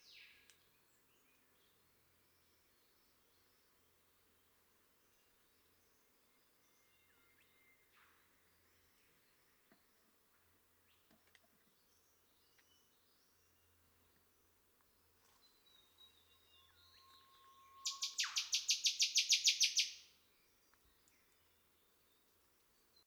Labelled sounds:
Rufous Scrubbird (Atrichornis rufescens)
- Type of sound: song